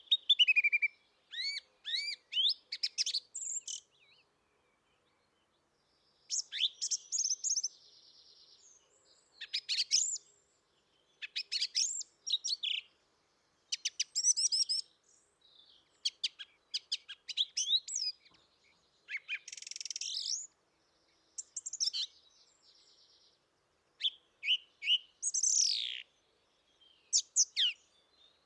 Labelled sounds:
Song Thrush (Turdus philomelos)